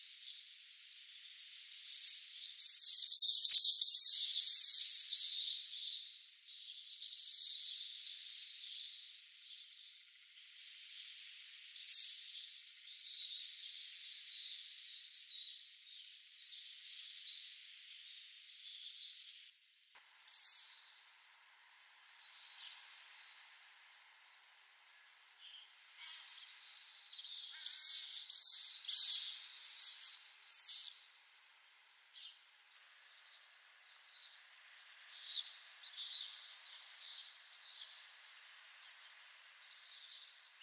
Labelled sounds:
Pallid Swift (Apus pallidus)
- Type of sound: flight call
- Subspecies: brehmorum
- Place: Marbella, Malaga, Andalucia, Spain
- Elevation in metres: 10
- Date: 2009-05-16 08:20
- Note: Circling birds visiting their nest holes in buildings in front of the sea